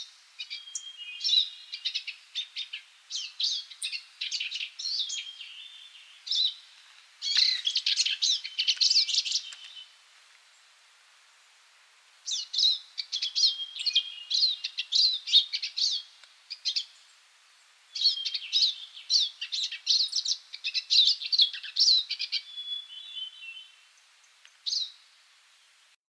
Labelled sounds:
Pine Siskin (Spinus pinus)